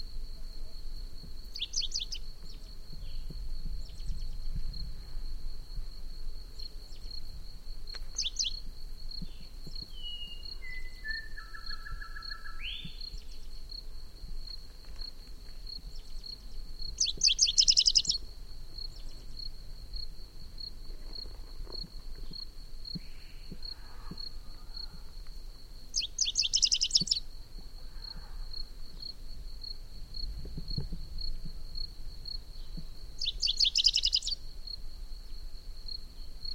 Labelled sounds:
Rufous-crowned Sparrow (Aimophila ruficeps)
- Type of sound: song